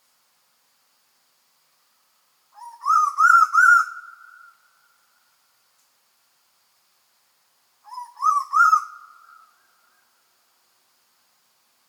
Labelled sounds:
Pacific Koel (Eudynamys orientalis)